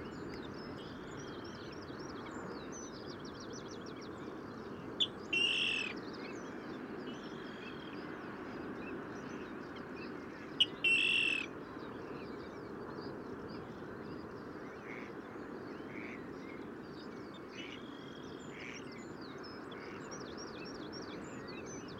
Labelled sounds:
Water Rail (Rallus aquaticus)
- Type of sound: call